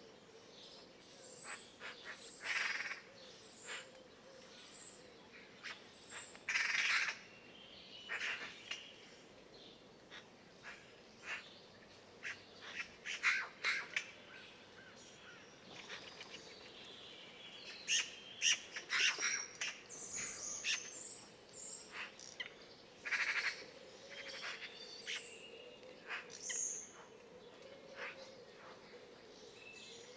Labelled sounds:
Eurasian Magpie (Pica pica)
- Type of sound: call